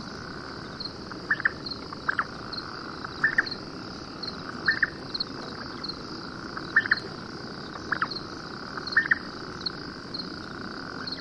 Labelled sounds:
Lichtenstein's Sandgrouse (Pterocles lichtensteinii)